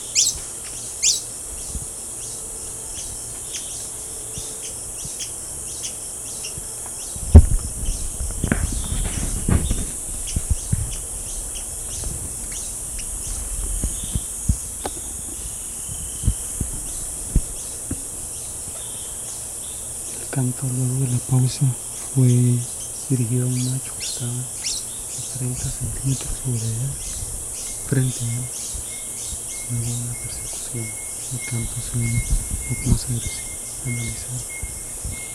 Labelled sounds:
Long-billed Hermit (Phaethornis longirostris)
- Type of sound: song